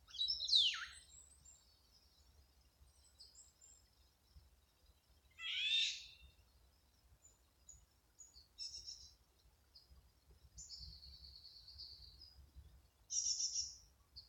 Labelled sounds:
Eurasian Golden Oriole (Oriolus oriolus)
- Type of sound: song